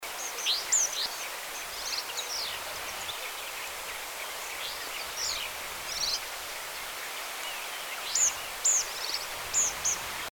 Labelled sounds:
Tree Pipit (Anthus trivialis)
- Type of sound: flight call
- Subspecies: trivialis
- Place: Kirinyaga County, Kenya
- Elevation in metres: 2100
- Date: 2018-11-13 16:35